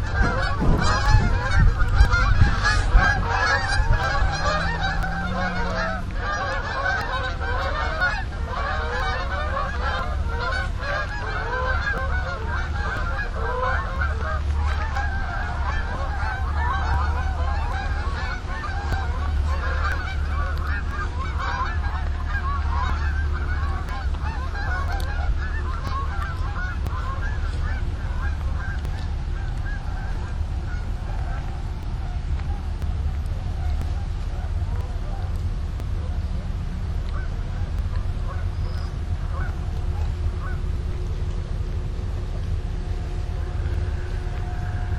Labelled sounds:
Canada Goose (Branta canadensis)
- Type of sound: flight call